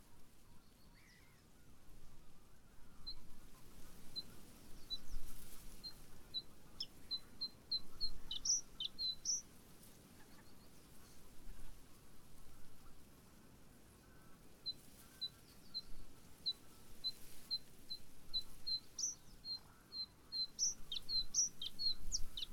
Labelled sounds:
Bluethroat (Luscinia svecica)
- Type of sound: song